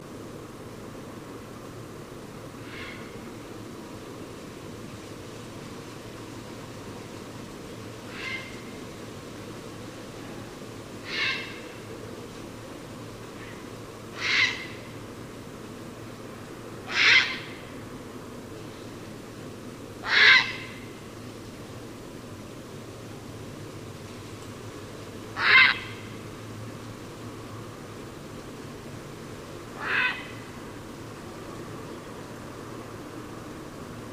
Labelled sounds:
Grey Heron (Ardea cinerea)
- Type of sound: call, imitation, nocturnal flight call, mimicry/imitation
- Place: Driel, Overbetuwe, Gelderland, Netherlands
- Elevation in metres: 10
- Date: 2017-09-23 22:15